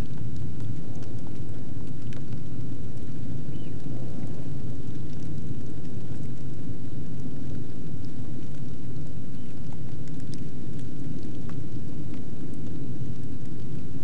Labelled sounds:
Eurasian Oystercatcher (Haematopus ostralegus)
- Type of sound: nocturnal flight call